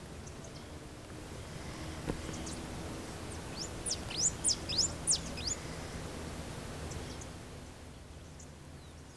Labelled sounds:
Blue-and-yellow Tanager (Rauenia bonariensis)
- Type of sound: song
- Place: Mina Clavero, Córdoba, Argentina
- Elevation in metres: 900
- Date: 2021-10-09 08:30